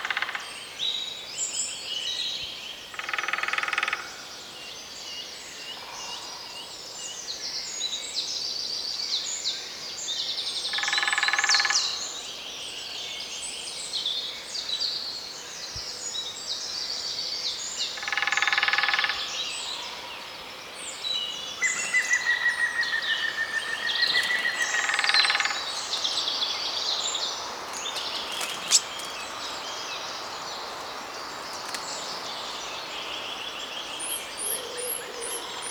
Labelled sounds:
Lesser Spotted Woodpecker (Dryobates minor)
- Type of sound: drumming